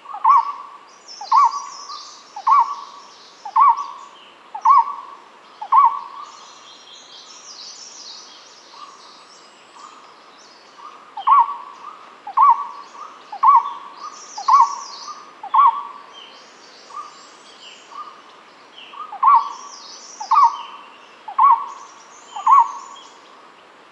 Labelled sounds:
Golden-throated Barbet (Psilopogon franklinii)
- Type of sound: song